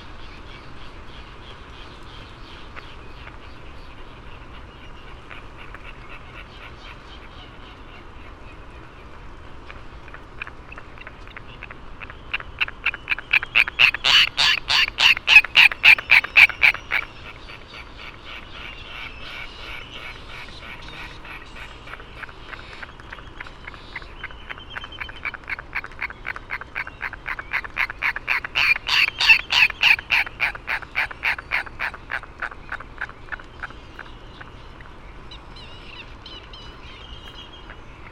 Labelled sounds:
White Tern (Gygis alba)
- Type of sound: call